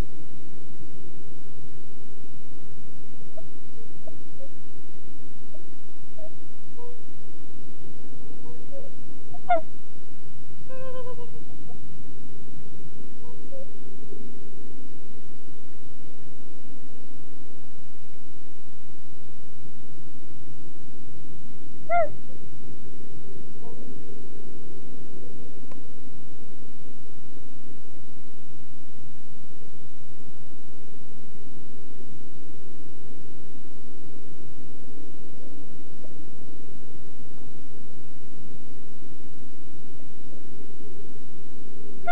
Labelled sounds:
Whooper Swan (Cygnus cygnus)
- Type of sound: call